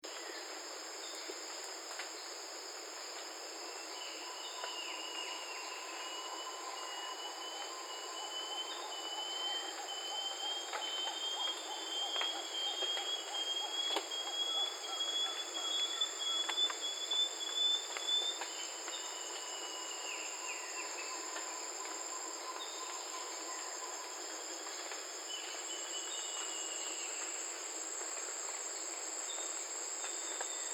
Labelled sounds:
Banded Antbird (Dichrozona cincta)
- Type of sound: song
- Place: Machadinho d'Oeste, Rondônia, Brazil
- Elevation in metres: 120
- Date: 2014-01-26 09:30